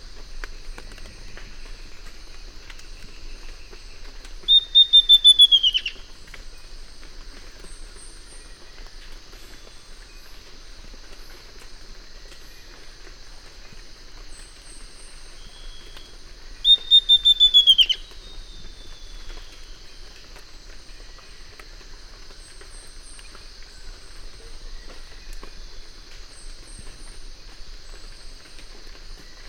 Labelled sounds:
Southern Chestnut-tailed Antbird (Sciaphylax hemimelaena)